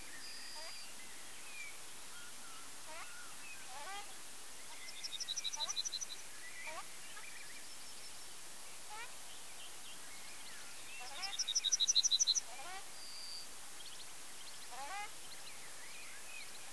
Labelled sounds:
Ruddy Shelduck (Tadorna ferruginea)